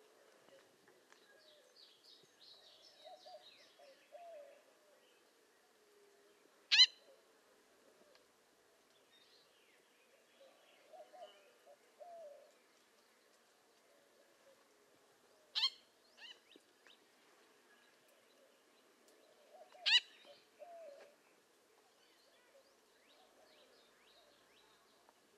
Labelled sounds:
Streak-backed Oriole (Icterus pustulatus)